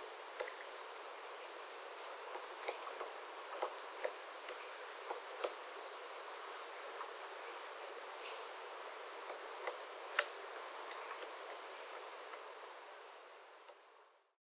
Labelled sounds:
Black Woodpecker (Dryocopus martius)
- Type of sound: call